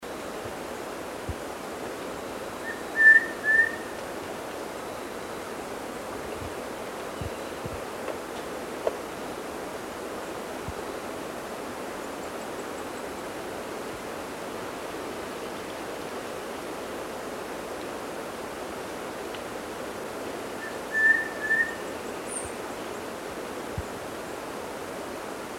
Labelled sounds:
Yellow-breasted Antpitta (Grallaria flavotincta)
- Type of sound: song
- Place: Antioquia: Mesenia, Colombia
- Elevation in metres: 2250
- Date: 2004-08-22 09:30
- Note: Tape ref. B 370-374